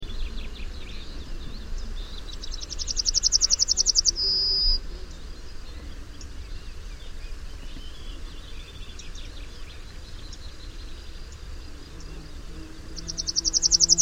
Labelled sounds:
Yellowhammer (Emberiza citrinella)
- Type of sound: song
- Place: Auroux, Lozère, Occitanie, France
- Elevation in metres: 1100
- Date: 2018-07-16 09:00